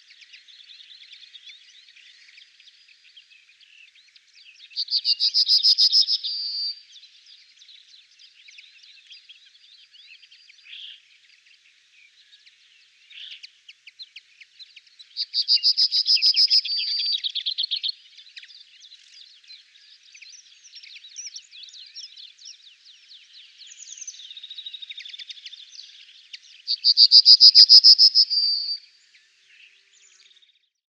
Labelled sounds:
Yellowhammer (Emberiza citrinella)